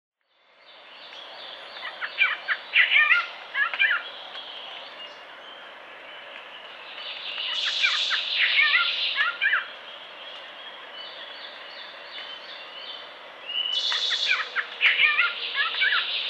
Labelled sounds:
Mountain Greenbul (Arizelocichla nigriceps)
- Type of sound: song
- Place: Magamba forest reserve, Tanga, Tanzania
- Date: 2019-11-02 05:45